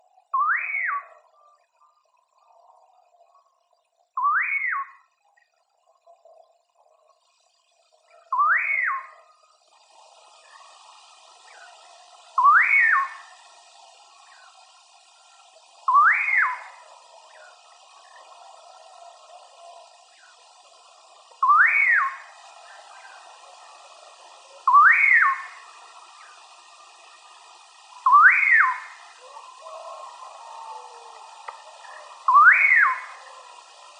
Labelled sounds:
Pauraque (Nyctidromus albicollis)
- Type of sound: song
- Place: rio Sono, Novo Acordo, Tocantins, Brazil
- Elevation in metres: 220
- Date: 2016-08-30 19:00